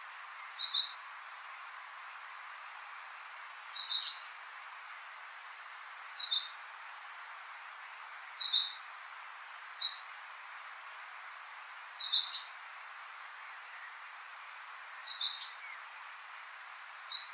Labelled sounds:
Common Chaffinch (Fringilla coelebs)
- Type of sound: call